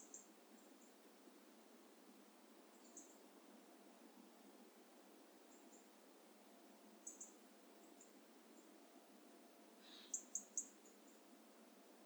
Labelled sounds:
Eurasian Jay (Garrulus glandarius)
- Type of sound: call